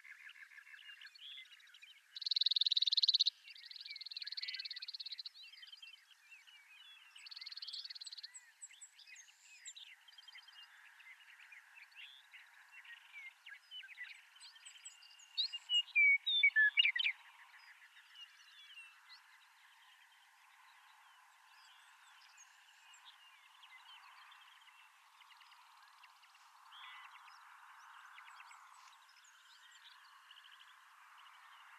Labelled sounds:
Western Meadowlark (Sturnella neglecta)